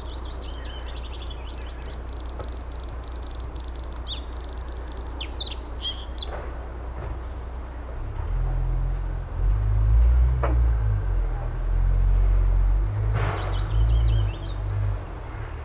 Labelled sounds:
Bluethroat (Luscinia svecica)
- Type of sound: song